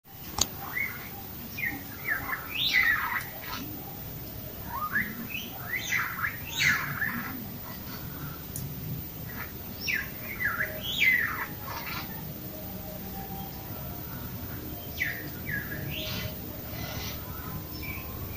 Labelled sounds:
Satin Bowerbird (Ptilonorhynchus violaceus)
- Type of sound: song
- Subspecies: violaceus
- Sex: male
- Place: Faulconbridge, Blue Mountains City Council, New South Wales, Australia
- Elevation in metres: 480
- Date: 2018-11-03 17:35